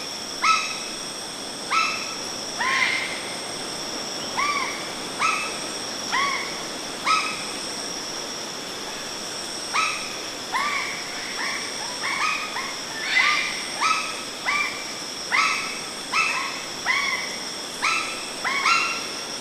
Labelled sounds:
Grey Crow (Corvus tristis)